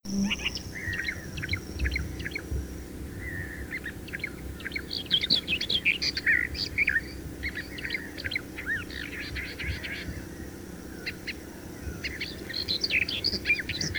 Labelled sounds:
Marsh Warbler (Acrocephalus palustris)
- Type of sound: song
- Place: Ödeshög Municipality, Östergötland County, Sweden
- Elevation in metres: 100
- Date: 1978-06-02 02:00